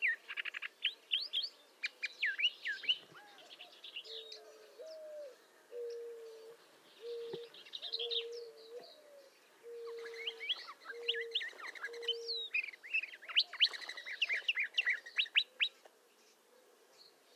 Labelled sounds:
Curve-billed Thrasher (Toxostoma curvirostre)